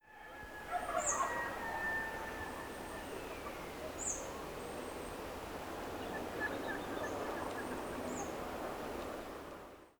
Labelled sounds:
Hawfinch (Coccothraustes coccothraustes)
- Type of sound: call
- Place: Ghardimaou, Jendouba, Tunisia
- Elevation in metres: 750
- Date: 2015-11-14 14:10